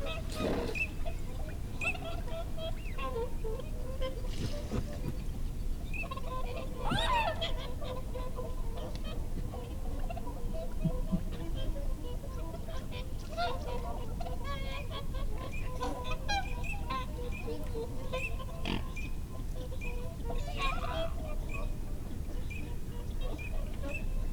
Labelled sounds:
Whooper Swan (Cygnus cygnus)